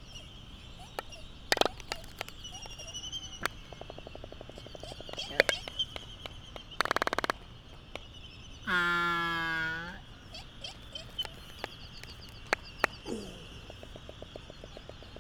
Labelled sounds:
Laysan Albatross (Phoebastria immutabilis)
- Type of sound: call